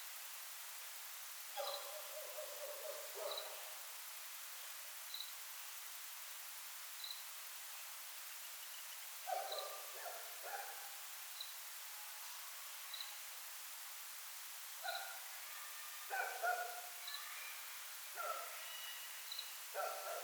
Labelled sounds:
Cooper's Hawk (Accipiter cooperii)